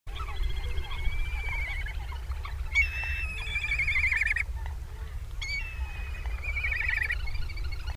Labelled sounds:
Black Kite (Milvus migrans)
- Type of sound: call
- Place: doñana visitable, sevilla, andalucía, Spain
- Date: 2017-03-20